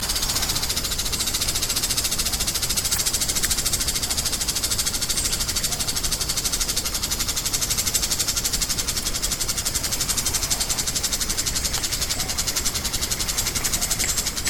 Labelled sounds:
Yellow-throated Scrubwren (Neosericornis citreogularis)
- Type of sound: alarm call
- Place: Mt Glorious, Australia
- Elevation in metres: 200
- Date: 2010-01-01 10:11